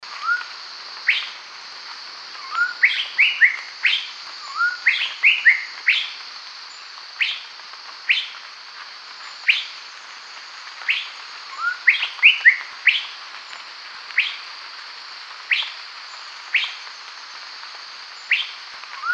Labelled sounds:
Philippine Fairy-bluebird (Irena cyanogastra)
- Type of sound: song
- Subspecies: ellae
- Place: Near waterfall trail, Samar National Park, Eastern Visayas, Philippines
- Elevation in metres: 190
- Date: 2020-02-19 13:53
- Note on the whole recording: Thanks to Rob Hutchinson for confirming the ID